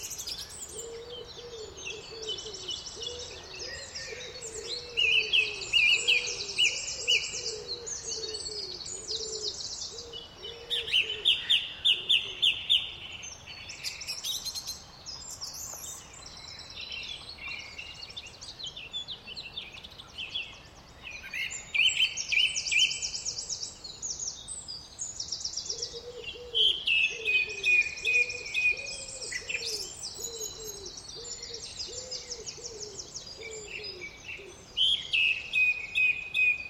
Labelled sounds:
Song Thrush (Turdus philomelos)
- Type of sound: song